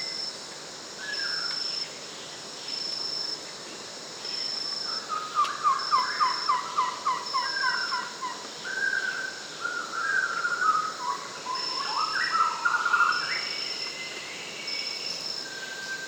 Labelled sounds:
Diard's Trogon (Harpactes diardii)
- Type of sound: song